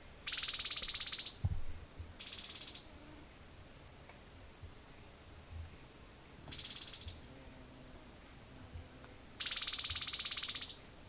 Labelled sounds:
Grey-bellied Antbird (Ammonastes pelzelni)
- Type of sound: song